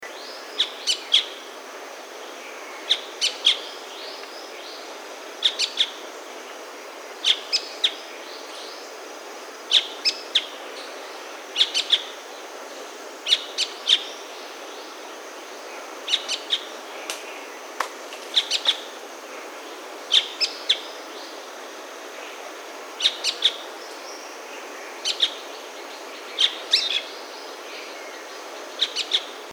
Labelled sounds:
Black Bulbul (Hypsipetes leucocephalus)
- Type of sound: call
- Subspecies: nigrescens
- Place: Mishmi, nr Chidu (km10-12), Arunachal Pradesh, India
- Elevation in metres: 650
- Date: 2013-04-07 07:05